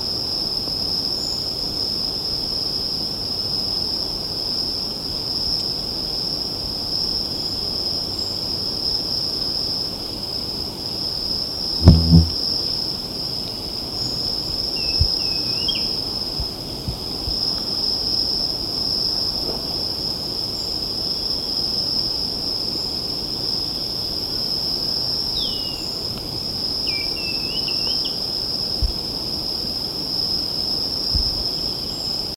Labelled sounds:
Black-and-white Becard (Pachyramphus albogriseus)
- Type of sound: call